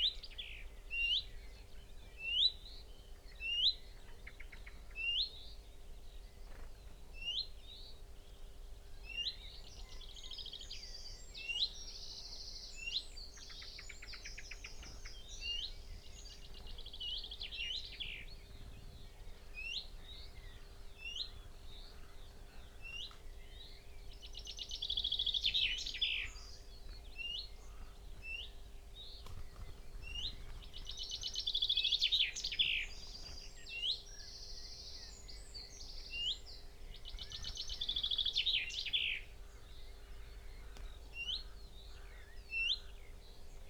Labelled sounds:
Willow Warbler (Phylloscopus trochilus)